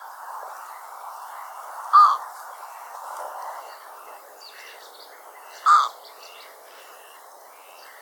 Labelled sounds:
Black-crowned Night Heron (Nycticorax nycticorax)
- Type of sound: flight call
- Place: Vauvert, Gard, Languedoc-Roussillon, France
- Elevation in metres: 0
- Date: 2017-03-28 05:30